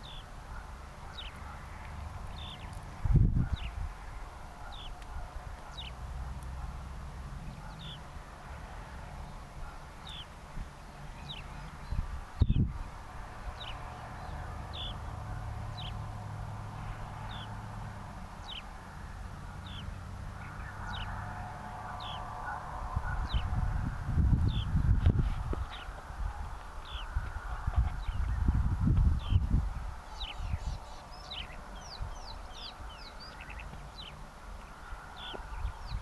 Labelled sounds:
Buffy Pipit (Anthus vaalensis)
- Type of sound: call